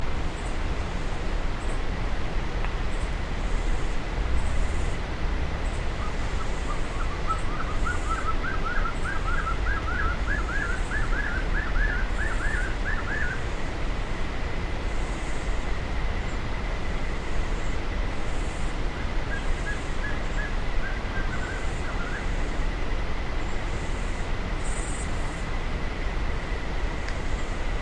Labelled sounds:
Lyre-tailed Nightjar (Uropsalis lyra)
- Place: RNA Arrierito Antioqueño, Anorí, Antioquia, Colombia
- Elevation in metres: 1700
- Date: 2010-06-21 6:50